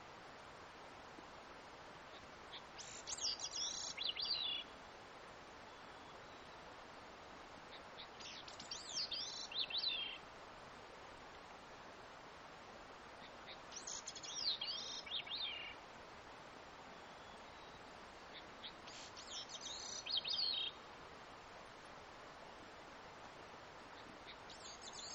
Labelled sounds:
Grey-cheeked Thrush (Catharus minimus)
- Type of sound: song